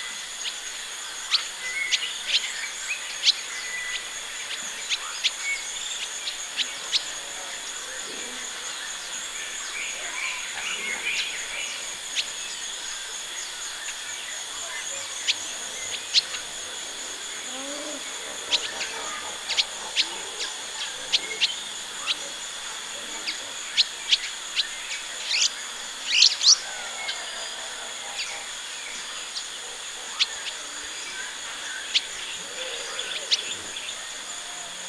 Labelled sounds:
Wire-tailed Swallow (Hirundo smithii)